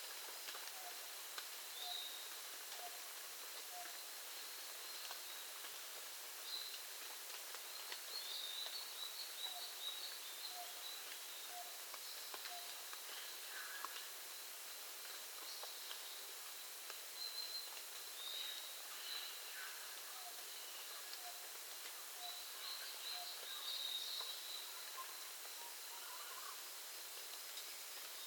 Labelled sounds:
Amazonian Antpitta (Hylopezus berlepschi)
- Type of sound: song